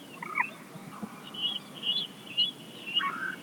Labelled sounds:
Water Rail (Rallus aquaticus)
- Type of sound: flight call
- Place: Dahme-Spreewald (near Heidesee), Brandenburg, Germany
- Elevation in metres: 40
- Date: 2018-06-27 21:20